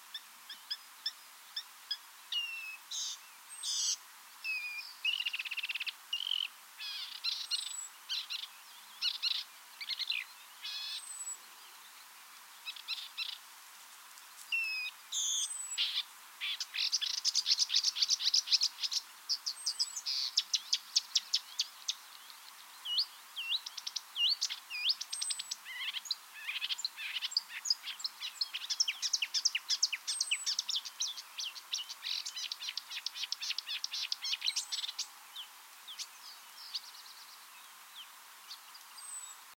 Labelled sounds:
Marsh Warbler (Acrocephalus palustris)
- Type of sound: song